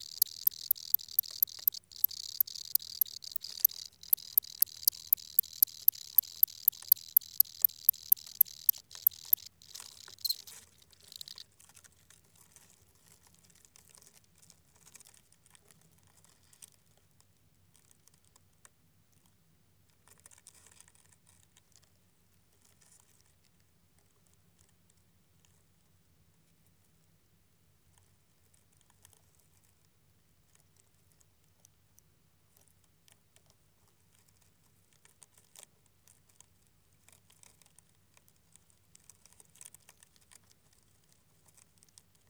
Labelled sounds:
Field Cricket (Gryllus campestris)
- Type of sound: courtship song